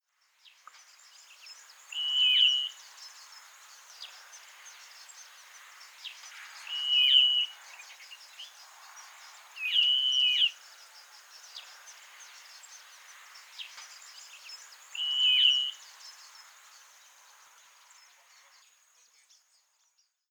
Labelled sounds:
Brubru (Nilaus afer)
- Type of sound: song
- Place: Modou's Bunting Place, Gambia
- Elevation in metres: 30
- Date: 2021-11-26 08:54